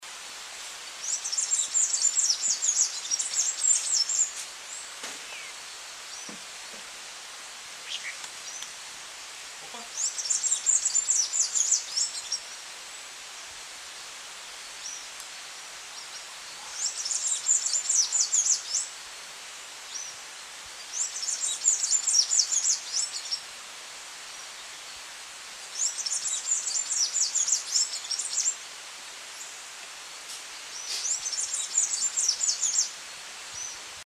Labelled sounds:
Palm Tanager (Thraupis palmarum)
- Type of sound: song
- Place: Reserva Ecológica de Guapiaçu, RJ, Brazil
- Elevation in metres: 50
- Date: 2008-08-26 05:55